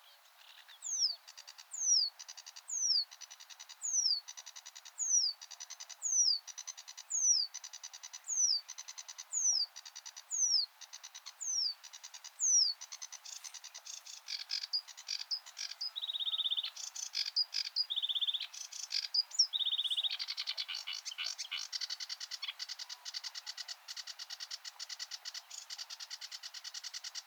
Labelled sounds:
Sedge Warbler (Acrocephalus schoenobaenus)
- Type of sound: song
- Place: Uckermark (near Schwedt/Oder), Gryfino County, Brandenburg, Germany
- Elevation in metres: 0
- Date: 2018-05-20 07:00